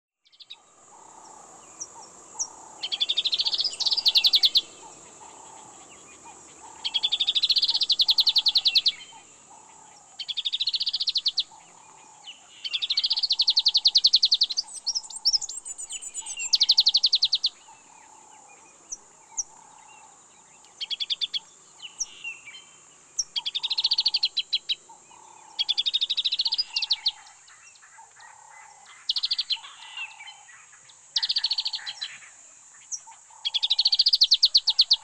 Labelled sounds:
Marico Sunbird (Cinnyris mariquensis)
- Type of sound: call
- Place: Omaruru area west, Namibia
- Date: 2016-11-11 7:30
- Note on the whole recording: Excited calls